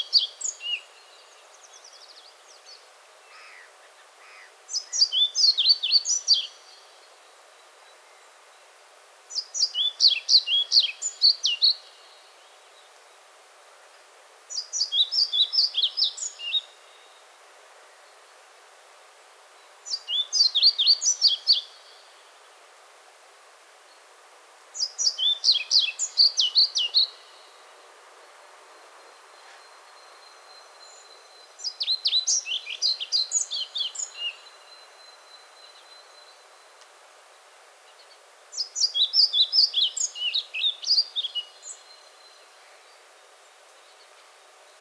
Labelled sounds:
European Pied Flycatcher (Ficedula hypoleuca)
- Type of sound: song